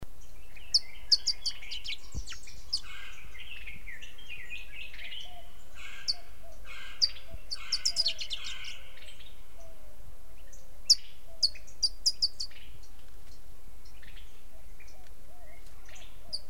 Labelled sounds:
California Towhee (Melozone crissalis)
- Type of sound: song
- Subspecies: albigula
- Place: El Salto, near Todos Santos, Baja Sur, Mexico
- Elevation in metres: 400
- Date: 2007-03-15 06:50
- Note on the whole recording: GPS 23° 32.67S7’ 110° 05.798’